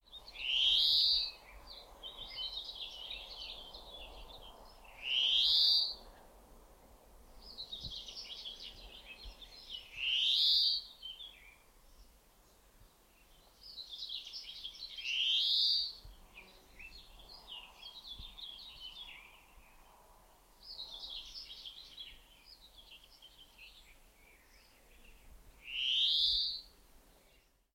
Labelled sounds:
European Greenfinch (Chloris chloris)
- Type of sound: song
- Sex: male
- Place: Järveküla, Tarvastu Parish, Viljandi County, Estonia
- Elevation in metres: 50
- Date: 2017-07-09 06:00